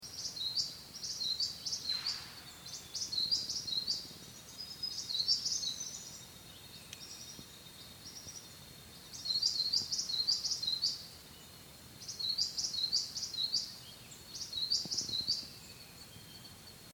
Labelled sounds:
Eastern Spinebill (Acanthorhynchus tenuirostris)
- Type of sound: song
- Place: Bellawongarah, NSW, Australia
- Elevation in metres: 420
- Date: 2011-12-16 17:07